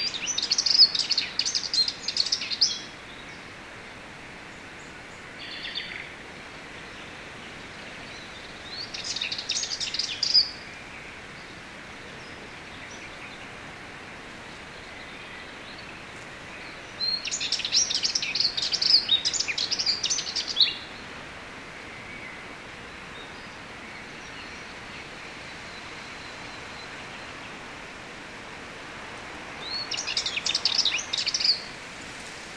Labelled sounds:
Eastern Subalpine Warbler (Curruca cantillans)
- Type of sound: song